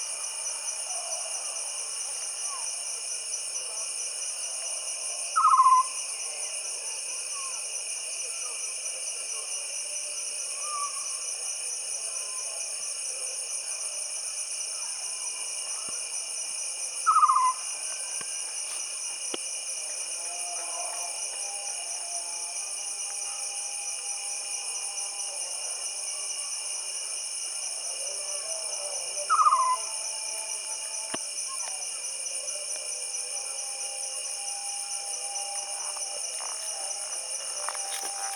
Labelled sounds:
African Scops Owl (Otus senegalensis)
- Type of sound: call